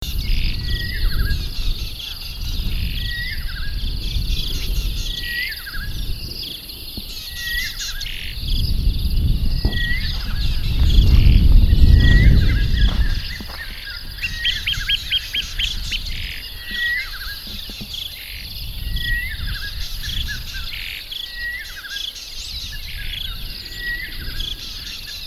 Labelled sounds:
Southern Boubou (Laniarius ferrugineus)
- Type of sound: song
- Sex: male, uncertain
- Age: adult
- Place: Near Zaagkuil Lodge, Hammanskraal, Limpopo, South Africa
- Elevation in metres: 1000
- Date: 2020-12-20 10:30